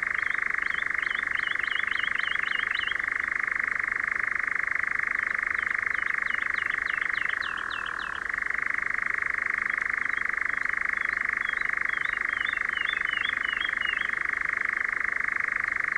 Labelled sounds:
European Nightjar (Caprimulgus europaeus)
- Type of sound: song